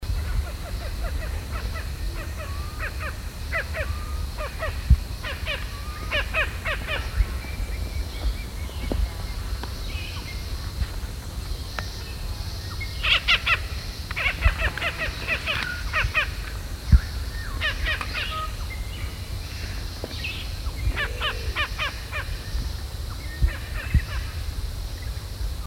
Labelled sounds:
Solomons Cockatoo (Cacatua ducorpsii)
- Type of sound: flight call
- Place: Solomon Islands Mt Austen, Guadalcanal, Solomon Islands
- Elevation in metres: 360
- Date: 2006-11-19 07:25